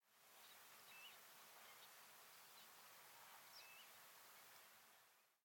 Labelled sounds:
Common Ringed Plover (Charadrius hiaticula)
- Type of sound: call
- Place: Tagus Estuary Nature Reserve (near Samora Correia), Benavente, Santarém, Portugal
- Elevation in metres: 0
- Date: 2021-08-01 07:00